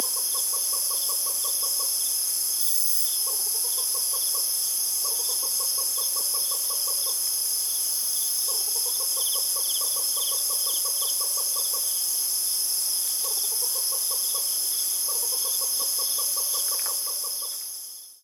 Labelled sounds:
Andaman Scops Owl (Otus balli)
- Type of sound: song
- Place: Kalatang, South Andaman County, Andaman and Nicobar Islands, India
- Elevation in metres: 90
- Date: 2022-12-12 19:30